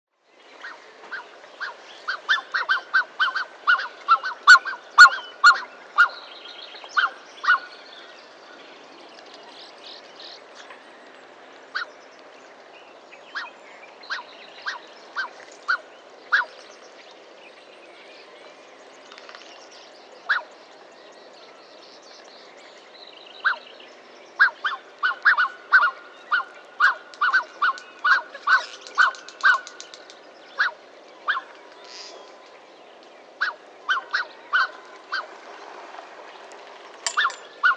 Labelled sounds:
Black-necked Swan (Cygnus melancoryphus)
- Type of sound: call
- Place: Laguna de Santa Elena, Quillón, Chile
- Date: 2018-12-06 08:30